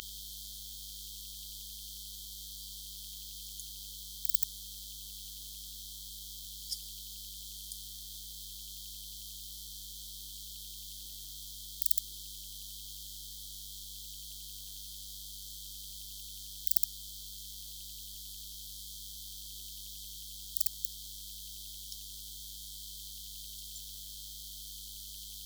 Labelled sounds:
Dodecanese Bright Bush-cricket (Poecilimon deplanatus)
- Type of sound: calling song
- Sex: male
- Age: adult
- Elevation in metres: 900
- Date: 2005-05-26
- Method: studio recording
- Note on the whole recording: original filename: PODE0507.wav, 3 kHz HP